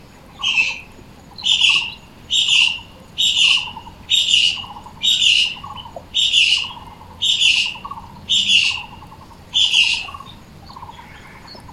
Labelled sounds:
Taiwan Bamboo Partridge (Bambusicola sonorivox)
- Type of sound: call, song
- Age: adult
- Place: Taiwan (near Ren'ai), 南投縣, Taiwan Province, Taiwan
- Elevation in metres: 1600
- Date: 2020-02-26 09:30